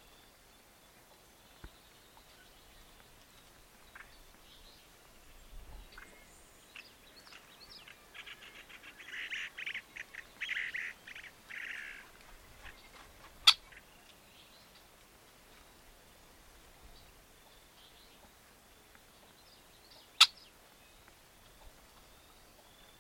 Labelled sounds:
Red-winged Blackbird (Agelaius phoeniceus)